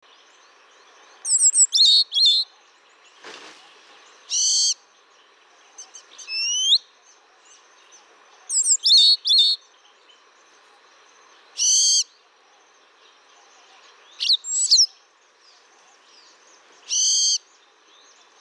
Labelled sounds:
Northern Black Flycatcher (Melaenornis edolioides)
- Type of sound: song
- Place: Rufisque, Dakar, Senegal
- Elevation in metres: 0
- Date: 2007-02-08 16:00